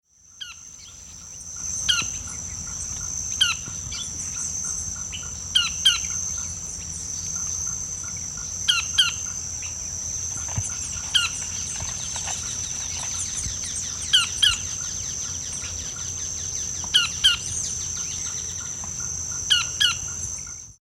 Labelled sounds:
Red-and-white Spinetail (Certhiaxis mustelinus)
- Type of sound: song
- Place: River Island on rio Nanay near Iquitos, Peru
- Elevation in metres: 100
- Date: 2006-02-13 07:00